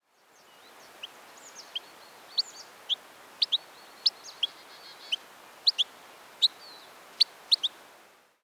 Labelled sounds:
European Goldfinch (Carduelis carduelis)
- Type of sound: flight call
- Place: Sääre, Saaremaa Parish, Saare County, Estonia
- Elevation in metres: 0
- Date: 2022-10-23 09:00